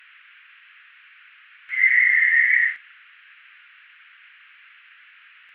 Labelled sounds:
Western Barn Owl (Tyto alba)
- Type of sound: flight call
- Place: Magliano in Toscana, Provincia di Grosseto, Toscana, Italy
- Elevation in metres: 130
- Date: 2020-01-07 06:00